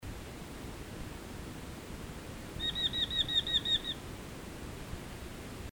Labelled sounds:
Paramo Tapaculo (Scytalopus opacus)
- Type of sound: call
- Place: Tungurahua: 1 km SE Lag. del Tambo, Cordillera de los Llanganates, Ecuador
- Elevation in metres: 3700
- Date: 1992-05-03 6:15
- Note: Llanganates, Tungurahua province. Tape ref. ILA 140